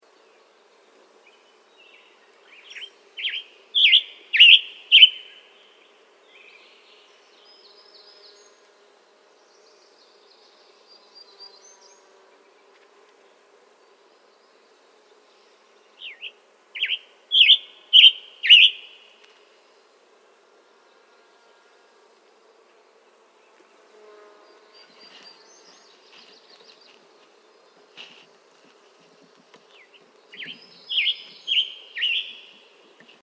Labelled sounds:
Western Tanager (Piranga ludoviciana)
- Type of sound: song
- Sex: male
- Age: adult
- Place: Foresthill Divide Road, Placer County, California, United States
- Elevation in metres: 1800
- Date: 2023-06-02 08:02